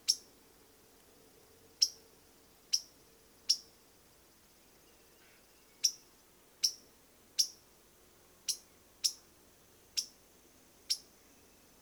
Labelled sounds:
River Warbler (Locustella fluviatilis)
- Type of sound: alarm call